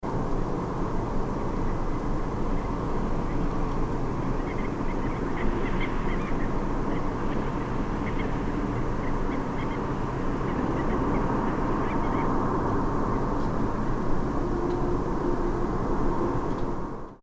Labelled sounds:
Bar-tailed Godwit (Limosa lapponica)
- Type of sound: nocturnal flight call
- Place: Helsinki, Helsinki, Uusimaa, Finland
- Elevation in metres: 40
- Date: 2021-05-09 02:06